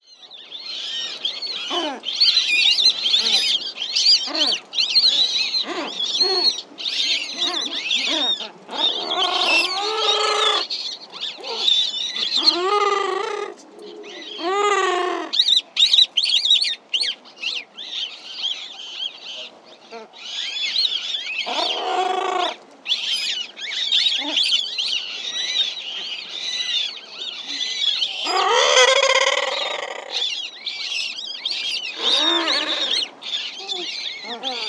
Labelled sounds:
Common Murre (Uria aalge)
- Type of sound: begging call, call
- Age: adult, nestling
- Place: Bonden, Umeå kommun, Sweden
- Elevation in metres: -20
- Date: 2020-07-15 07:30